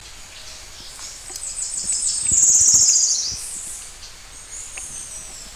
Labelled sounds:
Tropical Parula (Setophaga pitiayumi)
- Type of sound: song
- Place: Caño Colorado, Monagas, Venezuela
- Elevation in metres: 0
- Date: 1994-03-05
- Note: ID certainty 100%. (Archiv. tape 8 side A track 31 seq. A)